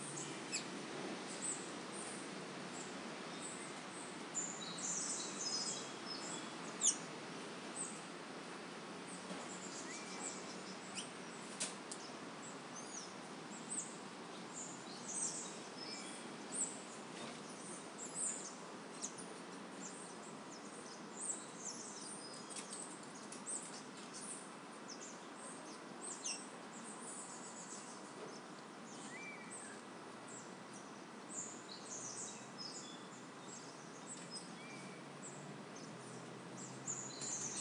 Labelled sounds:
Black Hawk-Eagle (Spizaetus tyrannus)
- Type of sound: song
- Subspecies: serus
- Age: adult
- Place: Res. Ducal, bou. Raúl Leoni, urb. Caurimare, mun. Baruta, Ccs, Miranda, Venezuela
- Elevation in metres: 900
- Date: 2021-01-18 10:19
- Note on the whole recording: Volando en círculos junto con 20 ejemplares de Coragyps atratus brasiliensis, aprovechando térmicas